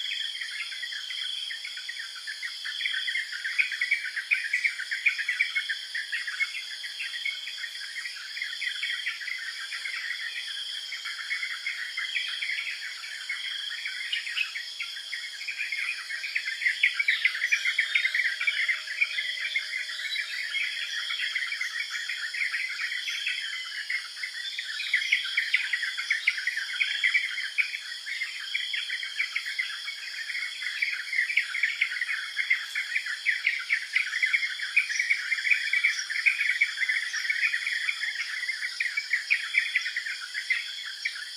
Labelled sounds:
Yellow-vented Bulbul (Pycnonotus goiavier)
- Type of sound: song